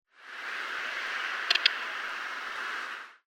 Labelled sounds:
Crested Caracara (Caracara plancus)
- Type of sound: call
- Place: River Lakes Conservation Area near Viera, Brevard Co, Florida, United States
- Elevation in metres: 0
- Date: 2014-01-22 07:58